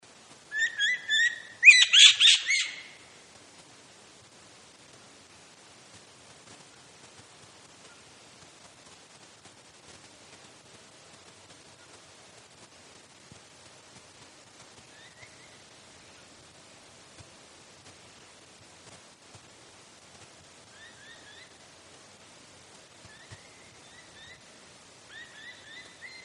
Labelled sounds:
Canada Jay (Perisoreus canadensis)
- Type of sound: call
- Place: Birch Creek, Alaska, United States
- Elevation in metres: 420
- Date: 2013-07-07 21:48